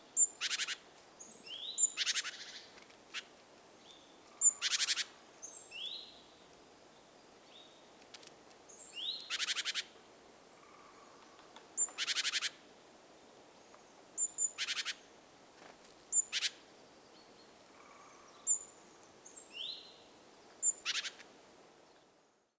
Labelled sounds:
Great Tit (Parus major)